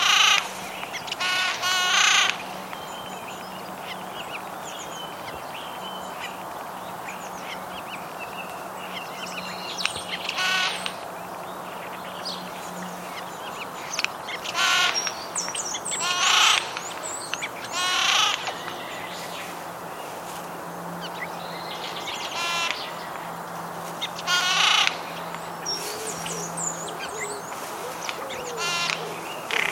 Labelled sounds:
Eurasian Jay (Garrulus glandarius)
- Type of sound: alarm call, call
- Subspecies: glandarius
- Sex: female, male
- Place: Main-Tauber-Kreis (near Tauberbischofsheim), Stuttgart, Baden-Wurttemberg, Germany
- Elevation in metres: 180
- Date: 2014-03-03 10:00
- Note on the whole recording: Two pairs interacting at the border of their territories. One pair is displaced by the other pair at the end of the recording. Original recording, only compressed to mp3